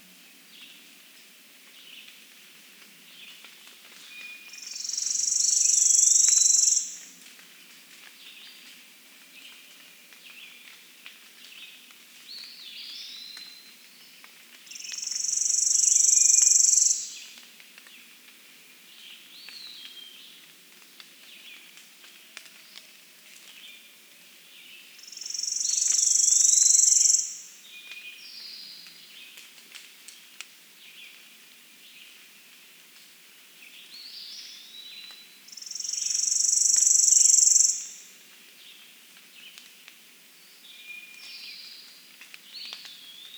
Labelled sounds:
Worm-eating Warbler (Helmitheros vermivorum)
- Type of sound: song